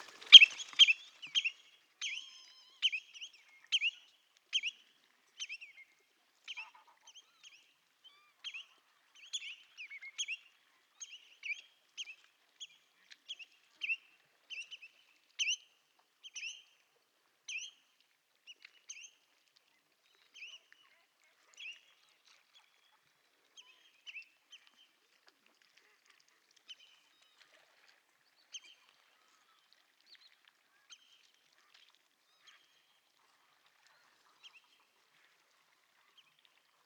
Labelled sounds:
Spotted Redshank (Tringa erythropus)
- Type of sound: flight call
- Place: Zavkhan, Uvs, Mongolia
- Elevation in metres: 1100
- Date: 2022-09-05 18:30